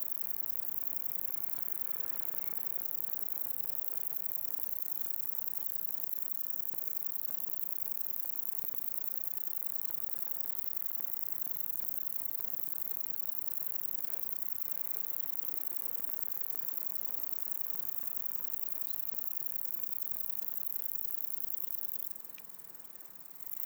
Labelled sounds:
Long-winged Conehead (Conocephalus fuscus)
- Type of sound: calling song